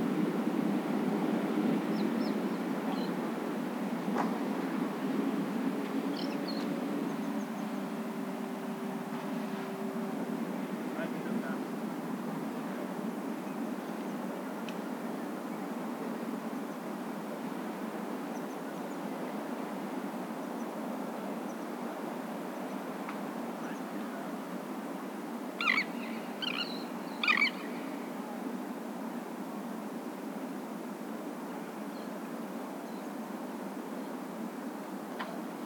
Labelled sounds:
Elegant Tern (Thalasseus elegans)
- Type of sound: call